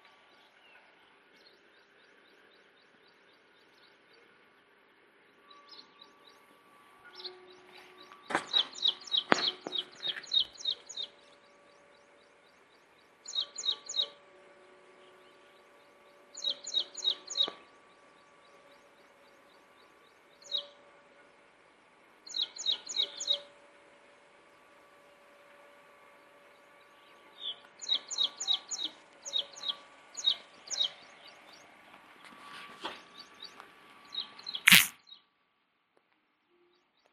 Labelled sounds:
Ashy Prinia (Prinia socialis)